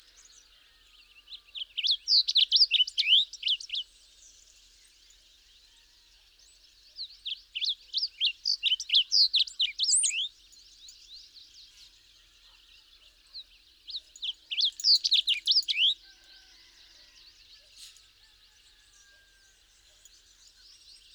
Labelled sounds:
Blue Grosbeak (Passerina caerulea)
- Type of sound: song
- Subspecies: eurhyncha
- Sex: male
- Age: adult
- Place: San Pablo Etla, Oaxaca, Mexico
- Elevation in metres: 1700
- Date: 2020-08-14 09:00
- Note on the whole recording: wildtronics mono amplified Tascam Dr05 audacity normalized -10db, aufilter to remove noise